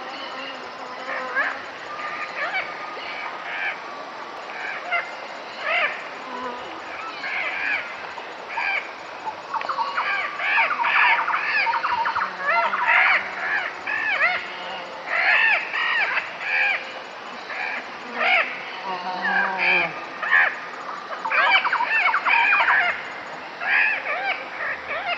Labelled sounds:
Blue-headed Macaw (Primolius couloni)
- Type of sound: call